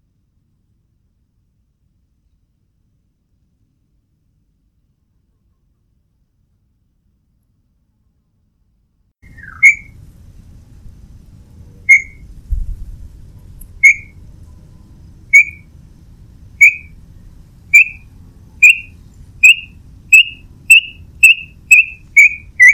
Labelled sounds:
Small-billed Tinamou (Crypturellus parvirostris)
- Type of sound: song